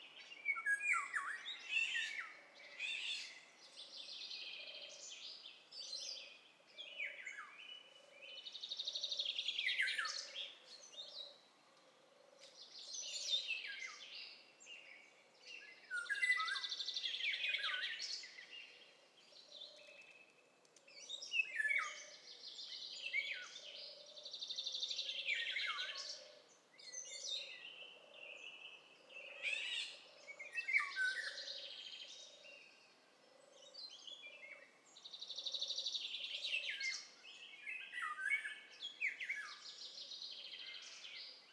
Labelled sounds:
Eurasian Golden Oriole (Oriolus oriolus)
- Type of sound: song
- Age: adult
- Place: Chouzé-sur-Loire, Indre-et-Loire, Centre-Val de Loire, France
- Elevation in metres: 40
- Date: 2022-07-01 07:00